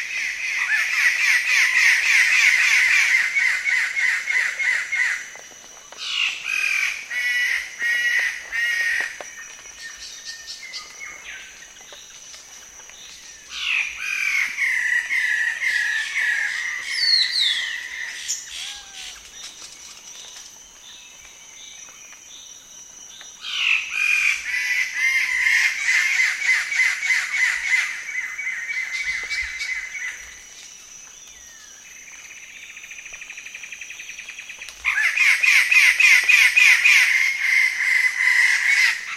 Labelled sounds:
Standardwing (Semioptera wallacii)